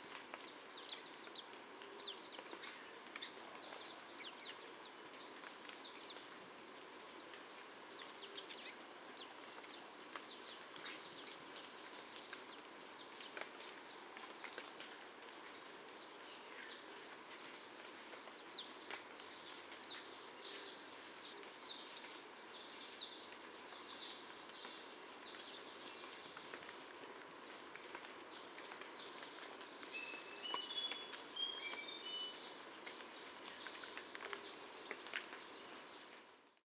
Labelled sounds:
Yellow-billed Lorikeet (Neopsittacus musschenbroekii)
- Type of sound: call